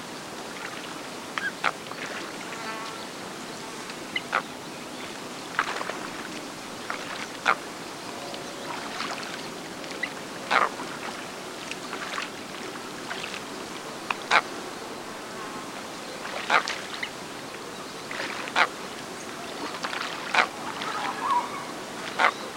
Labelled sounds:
Andean Coot (Fulica ardesiaca)
- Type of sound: call